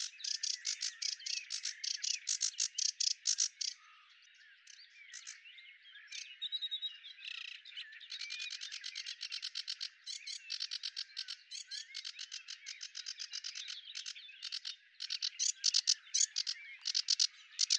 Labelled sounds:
Sedge Warbler (Acrocephalus schoenobaenus)
- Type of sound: song